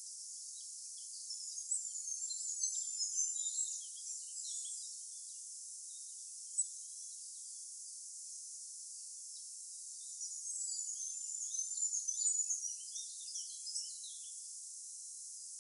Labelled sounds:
Goldcrest (Regulus regulus)
- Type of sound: song